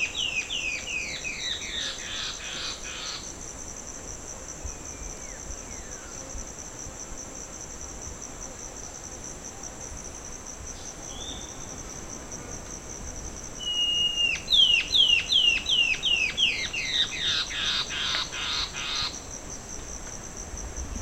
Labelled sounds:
White-breasted Antbird (Rhegmatorhina hoffmannsi)
- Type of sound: song